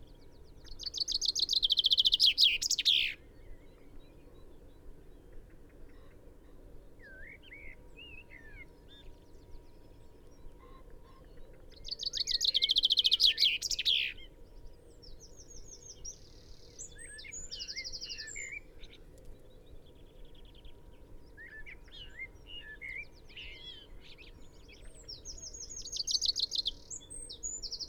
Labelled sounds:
Common Chaffinch (Fringilla coelebs)